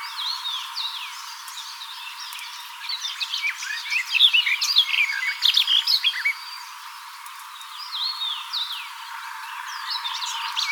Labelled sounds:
Barred Warbler (Curruca nisoria)
- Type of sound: song